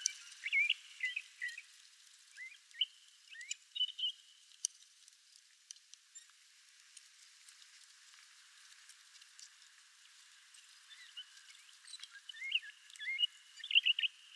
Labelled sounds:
LeConte's Thrasher (Toxostoma lecontei)
- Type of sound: song